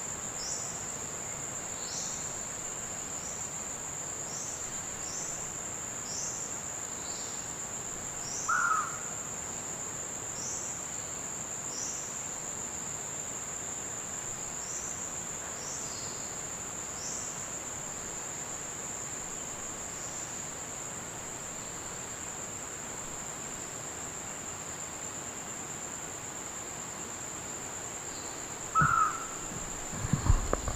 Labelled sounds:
Sao Tome Oriole (Oriolus crassirostris)
- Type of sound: song